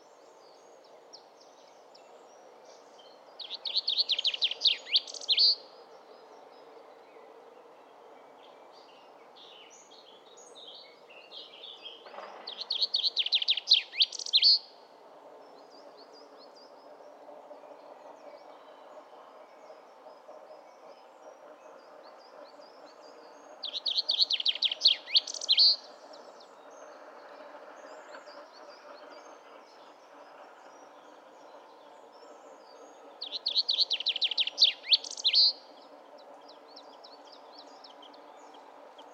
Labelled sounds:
Common Chaffinch (Fringilla coelebs)
- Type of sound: song